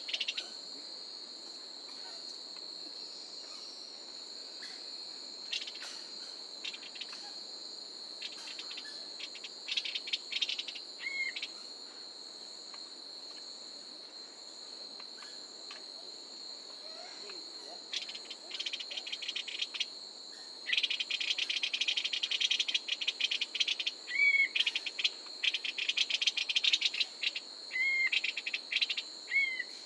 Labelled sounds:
Short-tailed Babbler (Pellorneum malaccense)
- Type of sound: call, song
- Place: Singapore central catchment reserve, Singapore
- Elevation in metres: 30
- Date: 2016-11-01 18:00
- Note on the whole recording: calling concealed in dense damp undergrowth at edge of reservoir. adult Siberian Blue Robin female seen immediately before recording but male and 1st winter female also wintering in same spot so could be male or female. rapid ticking with occasional single whistle note. Thanks to a Xeno-Canto user Yeo SB I have reviewed this recording and agree with him that it is a Short-Tailed Babbler which often occurs in exactly the same spot and (I have since realised) occasionally makes this call at dusk. There was another Siberian Blue Robin wintering here this year (2020) and during numerous encounters we only heard a simple 'tick' call